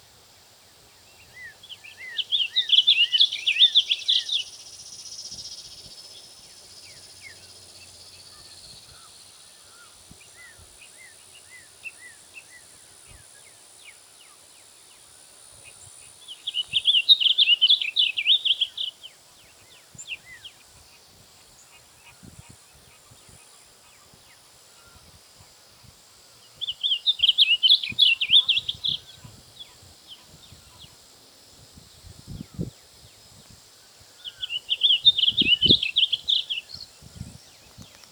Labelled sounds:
Blue Grosbeak (Passerina caerulea)
- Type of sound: song
- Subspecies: caerulea
- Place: Circle B Bar Reserve, Lakeland, Polk County, Florida, United States
- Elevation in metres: 30
- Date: 2018-06-05 09:45